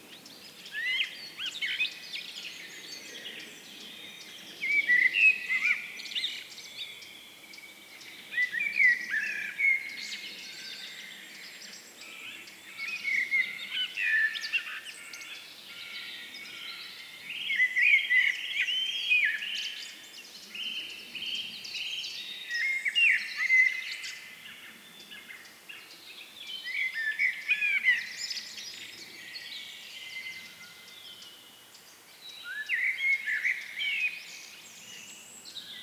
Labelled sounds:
Common Blackbird (Turdus merula)
- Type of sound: song